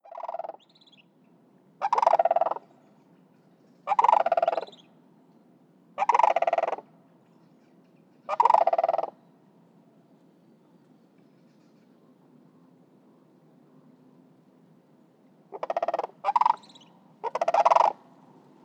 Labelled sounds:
Sandhill Crane (Antigone canadensis)
- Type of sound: call
- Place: Bosque del Apache NWR, United States
- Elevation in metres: 1400
- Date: 2017-11-03 9:52
- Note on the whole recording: I made two recordings of this small group of cranes, about 4 to 5, at the photo blind. The camera hole was too small for my parabola, so I angled it on the tripod and propped it up over the wall. The cranes were about 45 feet away and the first part of the first recording was ruined, as the recording level was set too high. A few more cranes flew in as can be heard in the second recording. Recorded with Marantz PMD 661 and Sennheiser ME 62 with Roché 24-inch parabola